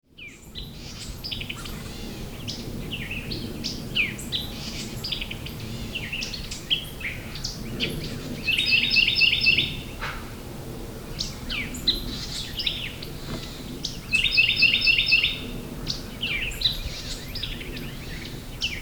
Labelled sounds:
White-eyed Vireo (Vireo griseus)
- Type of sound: call
- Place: Athens, Henderson County, Texas, United States
- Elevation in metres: 140
- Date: 2015-07-04 07:30